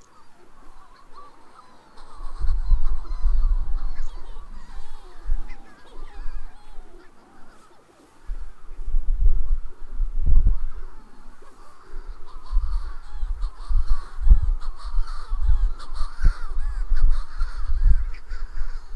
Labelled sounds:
Manx Shearwater (Puffinus puffinus)